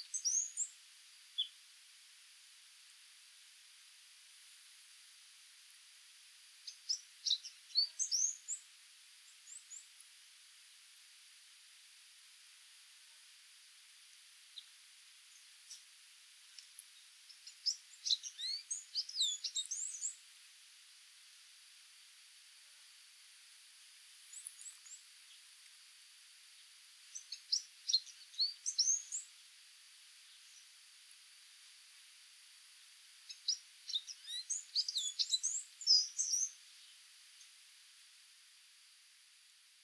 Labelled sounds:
Red-cheeked Cordon-bleu (Uraeginthus bengalus)